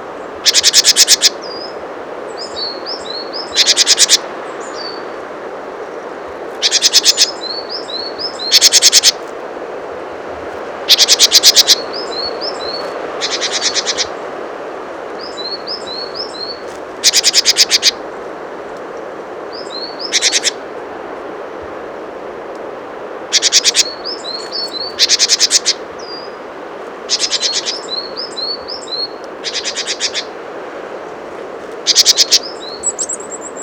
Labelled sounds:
Great Tit (Parus major)
- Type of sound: alarm call